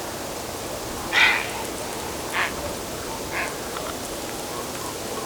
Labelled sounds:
Grey Heron (Ardea cinerea)
- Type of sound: flight call, nocturnal flight call
- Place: Kabansky District, Buryatiya Republits, Russian Federation
- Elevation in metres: 460
- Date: 2019-06-22 00:00